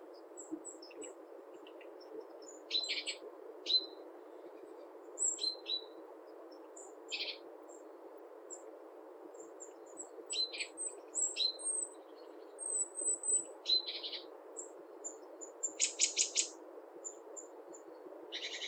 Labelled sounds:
Great Tit (Parus major)